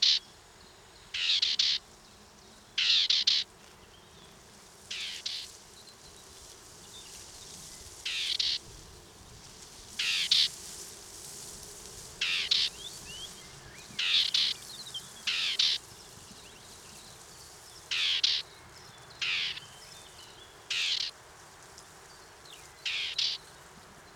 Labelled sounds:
Dartford Warbler (Curruca undata)
- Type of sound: call